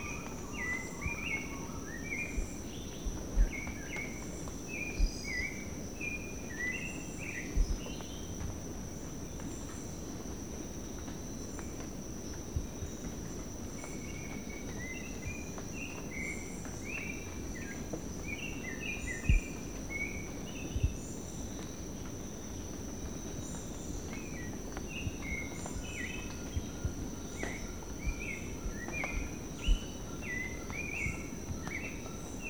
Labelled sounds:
Pale-vented Thrush (Turdus obsoletus)
- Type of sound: song